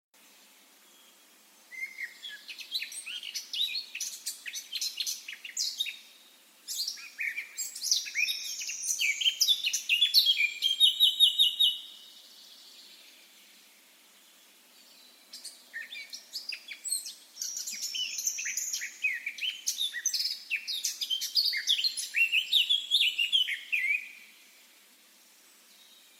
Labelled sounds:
Eurasian Blackcap (Sylvia atricapilla)
- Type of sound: song
- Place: Artigues-près-Bordeaux, Gironde, Nouvelle-Aquitaine, France
- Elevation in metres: 70
- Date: 2021-05-11 09:30